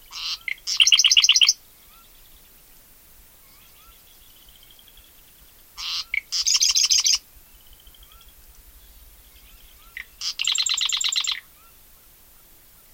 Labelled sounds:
Marsh Wren (Cistothorus palustris)
- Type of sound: song
- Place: Foam Lake No. 276 (near Margo), Division No. 10, Saskatchewan, Canada
- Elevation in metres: 550
- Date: 2013-06-04 01:00
- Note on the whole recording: Uploaded by Patrick Turgeon